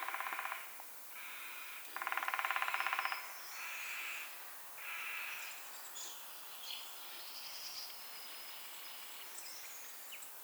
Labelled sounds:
Lesser Spotted Woodpecker (Dryobates minor)
- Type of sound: drumming